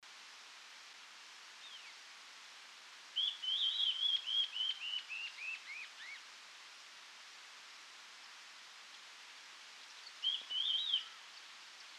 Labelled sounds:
Stripe-backed Antbird (Myrmorchilus strigilatus)
- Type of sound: call, pair present
- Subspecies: suspicax
- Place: Near JV Gonzalez, Anta Department, Salta Province, Argentina
- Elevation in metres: 380